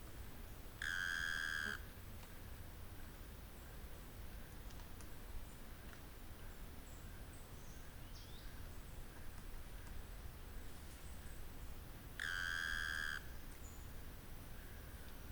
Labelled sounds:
Southern Bentbill (Oncostoma olivaceum)
- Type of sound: song
- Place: Pipeline Road, Soberania National Park, Panama
- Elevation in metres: 70
- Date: 2017-03-23 09:43
- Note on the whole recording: Singing (0:01, 0:12, 1:13, 1:58, 2:23, 2:47, 2:59, 3:24) from branches of a young tree, between foraging bouts. About 4 m from me, less than 1 m above head level. Forest Elaenia sang at 3:22